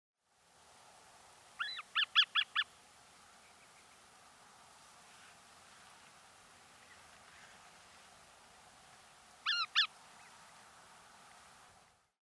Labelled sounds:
Northern Harrier (Circus hudsonius)
- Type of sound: call
- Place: Whitewater Draw WA, near McNeal, Cochise Co, Arizona, United States
- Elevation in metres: 1200
- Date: 2012-02-05 08:37